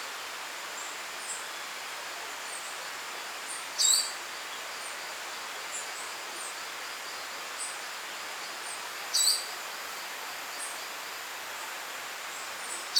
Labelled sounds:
Plain-brown Woodcreeper (Dendrocincla fuliginosa)
- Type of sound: call